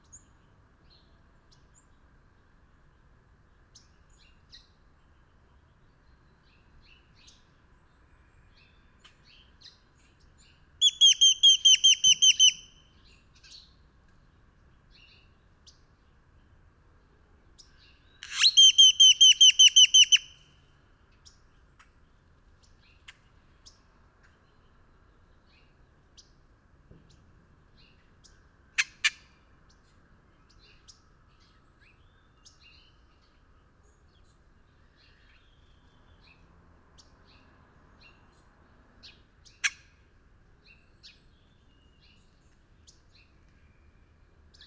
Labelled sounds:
Great-tailed Grackle (Quiscalus mexicanus)